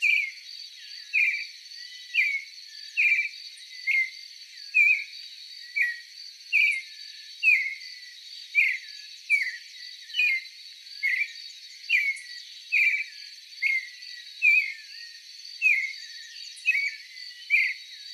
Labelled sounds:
Maranon Thrush (Turdus maranonicus)
- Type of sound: song